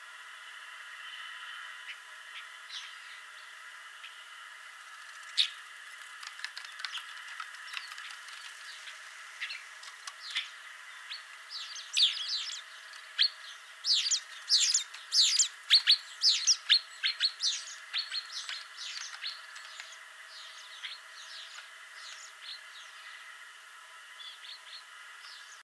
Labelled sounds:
Grey-crowned Rosy Finch (Leucosticte tephrocotis)
- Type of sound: call